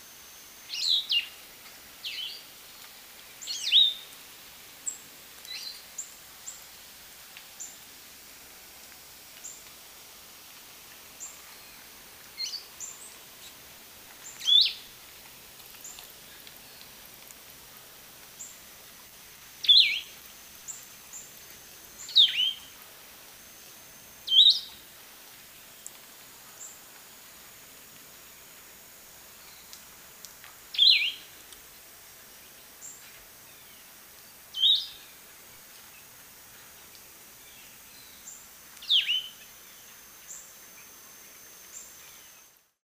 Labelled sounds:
Blue-headed Vireo (Vireo solitarius)